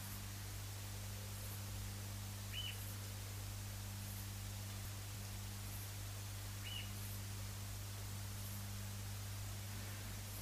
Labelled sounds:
Eurasian Oystercatcher (Haematopus ostralegus)
- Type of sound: nocturnal flight call
- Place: Pléhédel, Côtes-d'Armor, Bretagne, France
- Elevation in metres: 90
- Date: 2020-07-23 01:30
- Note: The spot is 3,7 km from the sea. I shortened the interval by 4 s